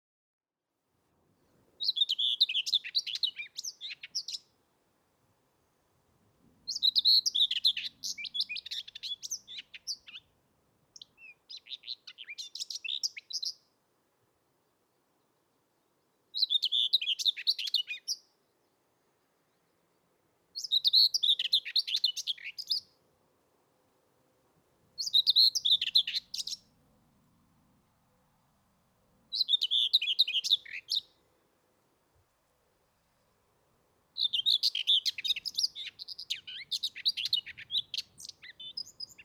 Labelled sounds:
Common Whitethroat (Curruca communis)
- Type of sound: song
- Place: Høsbjør, Ringsaker, County of Hedmark, Norway
- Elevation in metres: 150
- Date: 2017-06-17 12:40